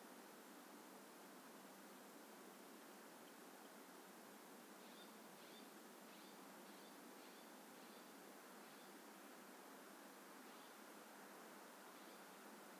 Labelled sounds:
Great Horned Owl (Bubo virginianus)